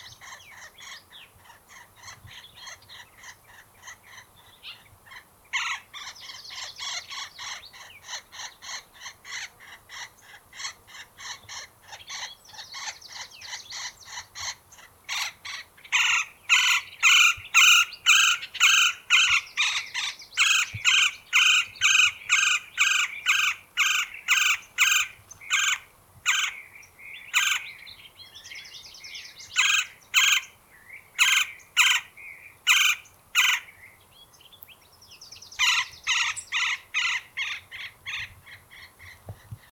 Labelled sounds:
Gila Woodpecker (Melanerpes uropygialis)
- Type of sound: call